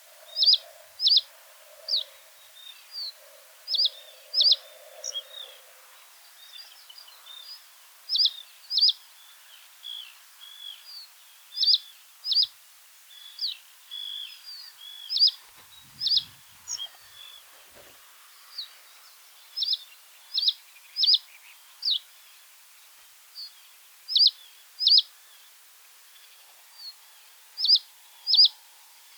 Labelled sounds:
Common Reed Bunting (Emberiza schoeniclus)
- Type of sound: call